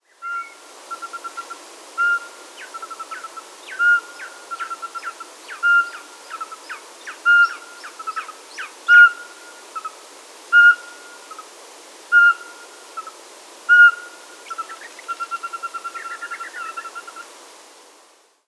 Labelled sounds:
Eurasian Pygmy Owl (Glaucidium passerinum)
- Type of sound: song
- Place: Tromsdalen, Verdal, Nord-Trøndelag, Norway
- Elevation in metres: 260
- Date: 2017-01-27 16:30